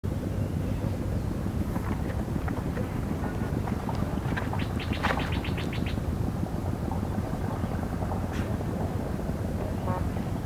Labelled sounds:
Streak-eared Bulbul (Pycnonotus conradi)
- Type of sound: call
- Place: tx. Ninh Hòa, Khánh Hòa, Vietnam
- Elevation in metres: 10
- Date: 2016-01-08 08:00